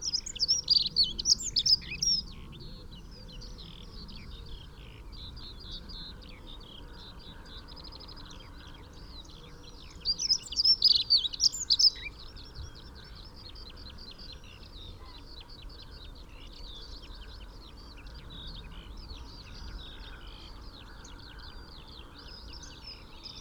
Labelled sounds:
Dunnock (Prunella modularis)
- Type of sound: song